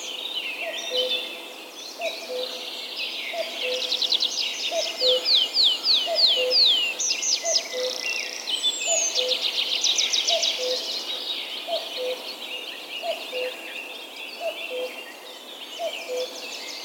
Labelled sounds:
Tree Pipit (Anthus trivialis)
- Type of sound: song